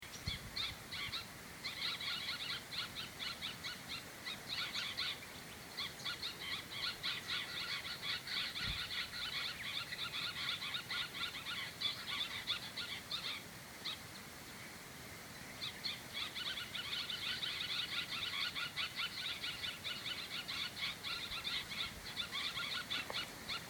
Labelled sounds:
Yellow-tinted Honeyeater (Ptilotula flavescens)
- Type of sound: alarm call
- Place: Waterbank, Western Australia, Australia
- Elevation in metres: 110
- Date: 2012-06-25 07:30